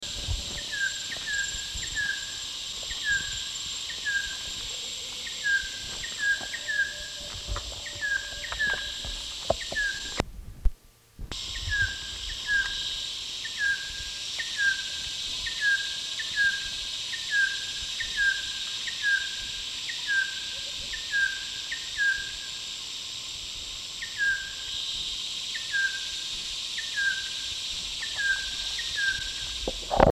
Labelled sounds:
Philippine Oriole (Oriolus steerii)
- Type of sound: call
- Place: Picop, Surigao del Sur Province, Mindanao, Philippines
- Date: 1997-07-28